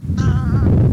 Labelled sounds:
Tricolored Heron (Egretta tricolor)
- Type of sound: call
- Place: Chichiriviche area, Falcon, Venezuela
- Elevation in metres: 0
- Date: 2000-08-07 16:00
- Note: ID certainty 100%. (Archiv. tape 115 side B track 42 seq. A)